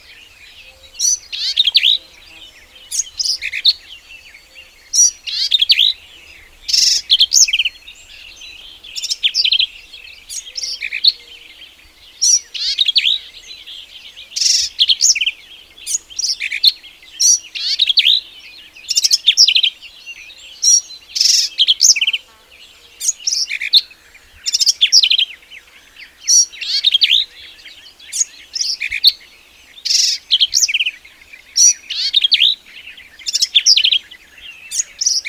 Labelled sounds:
Black-capped Vireo (Vireo atricapilla)
- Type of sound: song